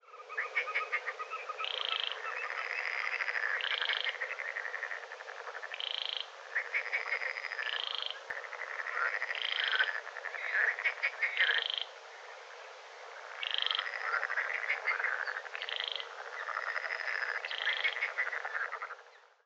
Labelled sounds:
Baillon's Crake (Zapornia pusilla)
- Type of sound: song
- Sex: male
- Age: adult
- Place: Amsterdam, Amsterdam, Noord-Holland, Netherlands
- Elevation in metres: 0
- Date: 2022-05-29 22:59